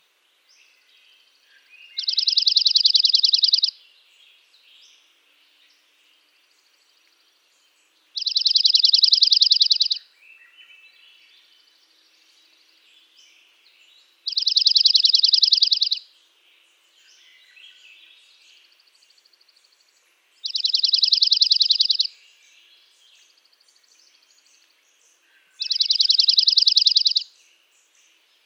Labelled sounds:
Dark-eyed Junco (Junco hyemalis)
- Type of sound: song